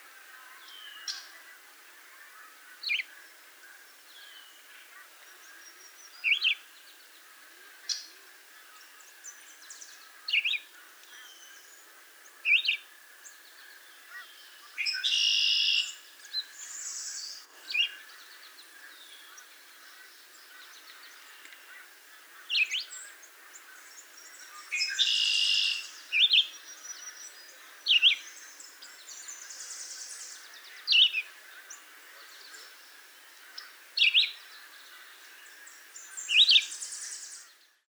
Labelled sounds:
Philadelphia Vireo (Vireo philadelphicus)